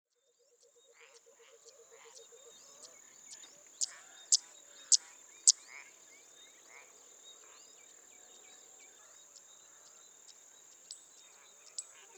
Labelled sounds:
Madagascar Cisticola (Cisticola cherina)
- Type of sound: song
- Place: Isalo National Park, Isalo, Madagascar
- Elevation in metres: 800
- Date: 2015-11-03 05:52